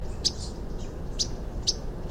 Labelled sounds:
Audubon's Warbler (Setophaga auduboni)
- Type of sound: call
- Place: Mx, Distrito Federal, Lomas de Bezares, Calle Colina, Mexico
- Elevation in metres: 2400
- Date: 2015-11-11 09:00